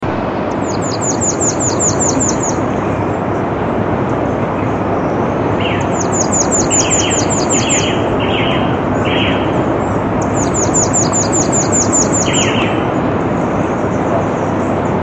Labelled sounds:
Grey-mantled Wren (Odontorchilus branickii)
- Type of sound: song
- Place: San Pedro, Manu Road, Cusco, Peru
- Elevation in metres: 1420